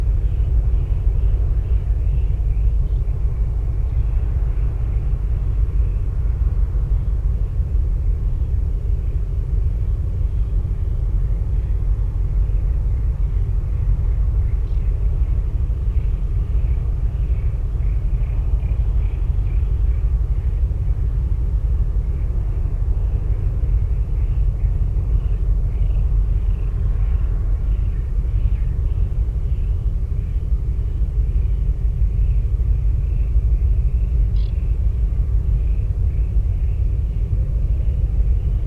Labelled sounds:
Baillon's Crake (Zapornia pusilla)
- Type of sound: nocturnal flight call
- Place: Devesa de L'Albufera, Valencia, Spain
- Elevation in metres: 0
- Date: 2022-05-14 02:30